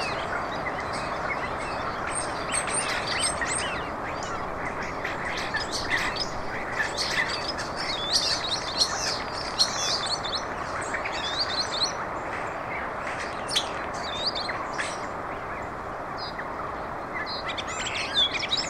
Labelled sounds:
Common Starling (Sturnus vulgaris)
- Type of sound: song